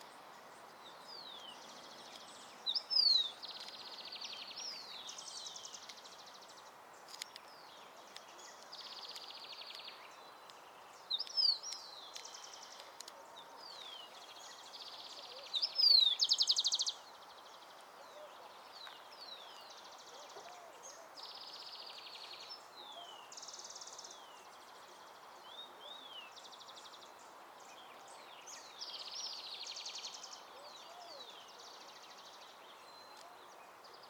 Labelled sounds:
Rufous-collared Sparrow (Zonotrichia capensis)
- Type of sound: song
- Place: Cundinamarca, Bogotá D.C., Parque La Florida, Colombia
- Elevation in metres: 2600
- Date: 2016-05-04 07:25
- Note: Several singing males in Vivero area